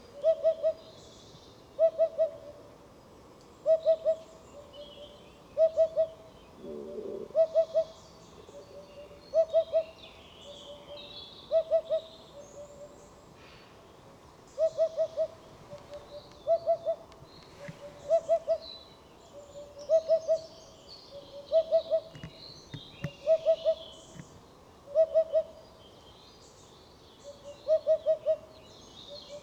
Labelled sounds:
Eurasian Hoopoe (Upupa epops)
- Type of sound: song
- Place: Fontainebleau, Seine-et-Marne, Île-de-France, France
- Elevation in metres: 130
- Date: 2020-05-18 06:00